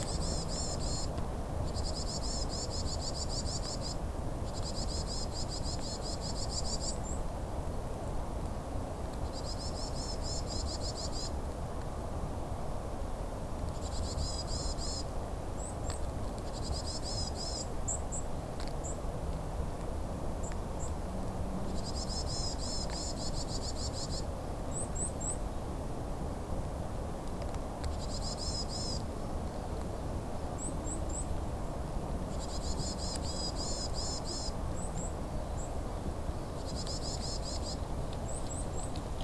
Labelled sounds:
Varied Tit (Sittiparus varius)
- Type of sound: call
- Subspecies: varius
- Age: adult
- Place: Kaikoen Castle Park, Komoro, Nagano, Japan
- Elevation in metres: 650
- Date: 2023-01-15 16:30
- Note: Calling well from. a large Zelkova tree